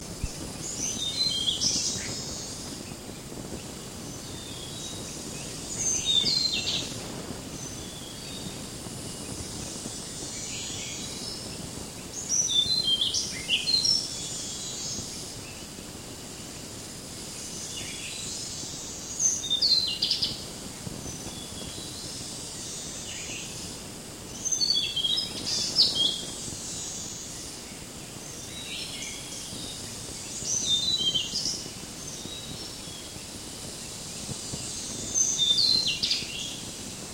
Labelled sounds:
Hainan Blue Flycatcher (Cyornis hainanus)
- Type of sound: song
- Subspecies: hainanus
- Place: Cuc Phuong NP, Vietnam
- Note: Previously published on AVoCet as AV5039. Certainty: 100%. ID determined by: seen. GPS: xeno-canto. Recorded 26-31 May 1994